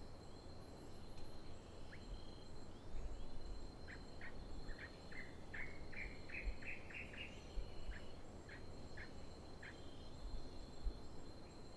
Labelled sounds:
Black Antbird (Cercomacroides serva)
- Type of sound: song